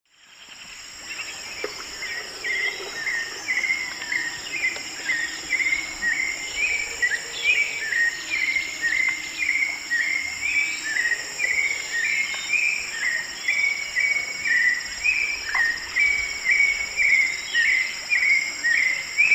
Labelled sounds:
Hauxwell's Thrush (Turdus hauxwelli)
- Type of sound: song
- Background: Great Kiskadee (Pitangus sulphuratus), Red Howler Monkey (Alouatta seniculus)
- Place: Orellana: Laguna Añangu ('Napo Wildlife Center'), s-bank Río Napo, Ecuador
- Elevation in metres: 235